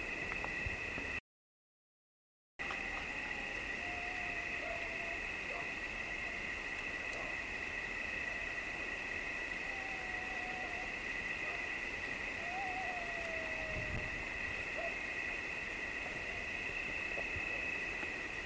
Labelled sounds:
Fea's Petrel (Pterodroma feae)